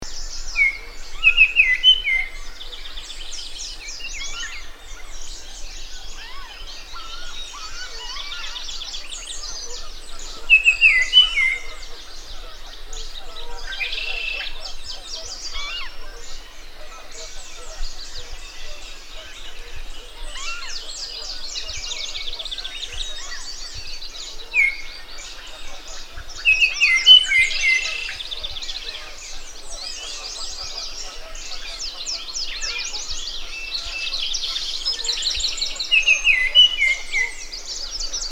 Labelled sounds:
Baltimore Oriole (Icterus galbula)
- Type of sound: song
- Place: 3 km south of Fishing Lake, SK, Canada
- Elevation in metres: 3
- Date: 2013-05-28 05:43